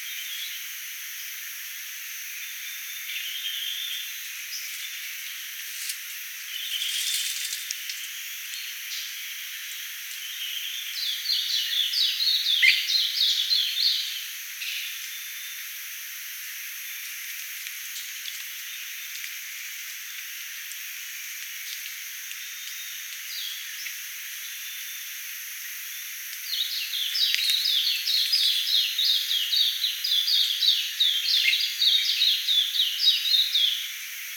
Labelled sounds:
Southern Yellow White-eye (Zosterops anderssoni)
- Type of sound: song